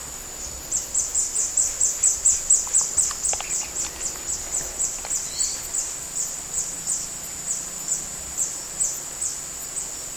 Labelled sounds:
Black Sunbird (Leptocoma aspasia)
- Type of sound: call
- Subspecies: auriceps
- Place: Weda, Central Halmahera, North Maluku, Indonesia
- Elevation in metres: 200
- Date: 2013-09-14 10:30